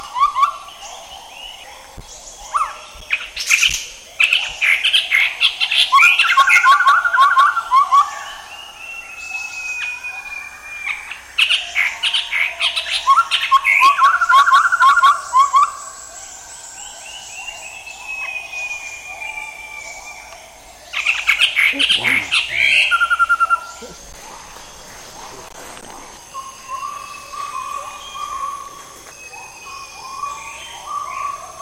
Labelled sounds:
Chestnut-rumped Babbler (Stachyris maculata)
- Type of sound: call, song
- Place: Panti Bird Sanctuary, Johor, Malaysia
- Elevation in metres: 30
- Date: 2014-07-20 08:30